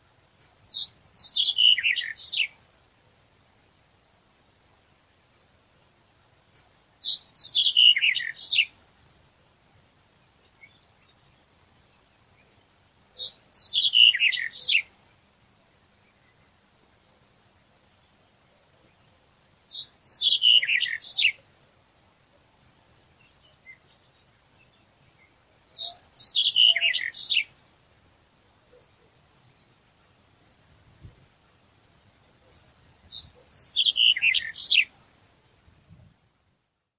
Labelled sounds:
Black-headed Bunting (Emberiza melanocephala)
- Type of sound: song